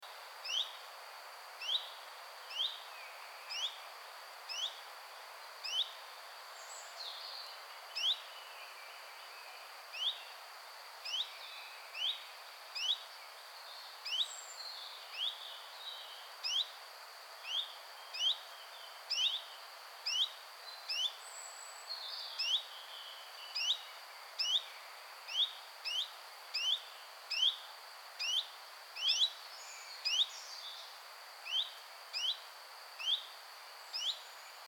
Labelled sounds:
Common Chiffchaff (Phylloscopus collybita)
- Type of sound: alarm call
- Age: adult
- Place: Gemeinde Röthis (near Viktorsberg), Feldkirch, Vorarlberg, Austria
- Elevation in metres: 750
- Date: 2014-04-12
- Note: 2 birds warning intensively